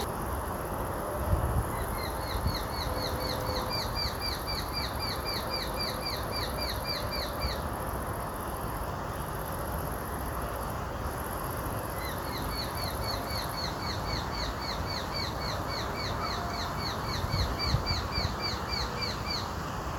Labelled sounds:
Eurasian Hobby (Falco subbuteo)
- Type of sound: begging call, call
- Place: Arrondissement Antwerpen (near Wommelgem), Antwerp, Flanders, Belgium
- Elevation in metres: 0
- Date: 2020-09-11